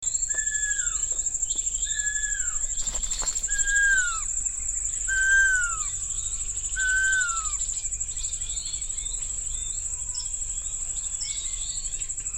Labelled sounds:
Pearl-spotted Owlet (Glaucidium perlatum)
- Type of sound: song
- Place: Kaffrine, Senegal
- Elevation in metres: 10
- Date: 2007-02-03 18:00